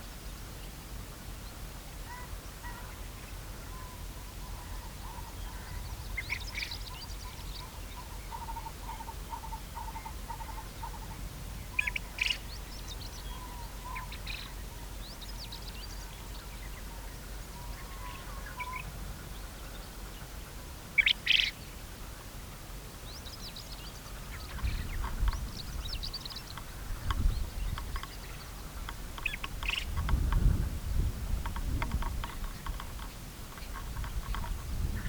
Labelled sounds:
Japanese Quail (Coturnix japonica)
- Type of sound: song